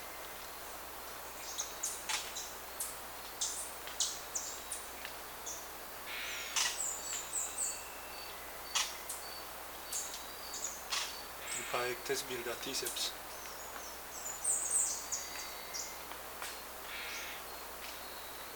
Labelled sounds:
Lineated Foliage-gleaner (Syndactyla subalaris)
- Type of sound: call
- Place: Parque Regional Barbas-Bremen, Filandia, Quindio. Sector Bremen-La Popa, Colombia
- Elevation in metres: 1800
- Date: 2007-11-30 08:30
- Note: Ref OHM10A 0440